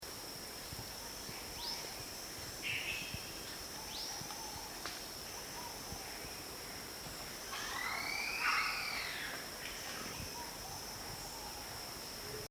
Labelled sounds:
White-crested Spadebill (Platyrinchus platyrhynchos)
- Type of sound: song
- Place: Gran Sabana, Bolívar, Venezuela
- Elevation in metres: 850
- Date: 2012-11-06 07:11
- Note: Seen perched in understorey (3-4 m up) of high forest; spadebill w/contrasting gray head, brown above, light orange below w/ white throat; evidence of range extension. Sang several times but only one recorded. Song is the rising/falling trill. Two chweet calls near beginning of track were not identified but were not of target sp